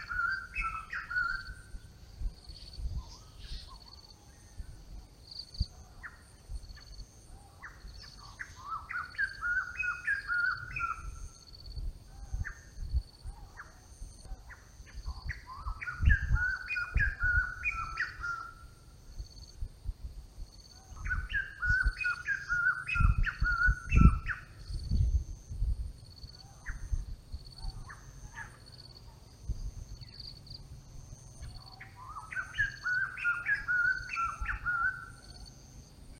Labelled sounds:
White-crested Laughingthrush (Garrulax leucolophus)
- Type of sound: call